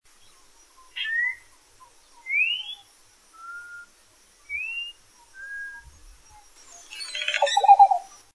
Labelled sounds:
Orange-backed Troupial (Icterus croconotus)
- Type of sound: song
- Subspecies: croconotus
- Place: Camp Site Sepriato2, Cusco, coordinates-11.49, -72.47, Peru
- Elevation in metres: 400
- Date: 2007-07-16 17:00
- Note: Songs of an oriole (unknown sex) that attacked a displaying male Psarocolius (bifasciatus) yuracares